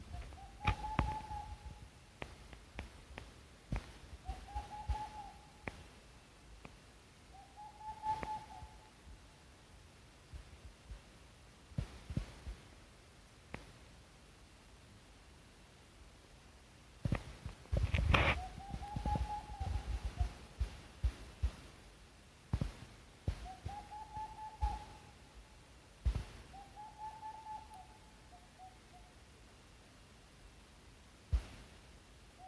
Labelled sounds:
Boreal Owl (Aegolius funereus)
- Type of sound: song
- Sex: male
- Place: Nyköping--Stora Bötet, Sweden
- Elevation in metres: 60
- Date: 2021-03-02 19:00